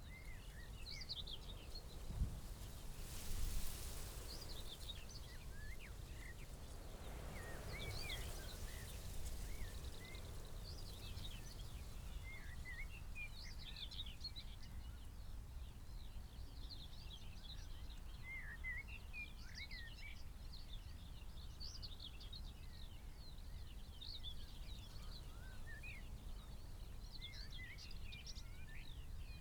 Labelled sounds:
Common Whitethroat (Curruca communis)
- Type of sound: song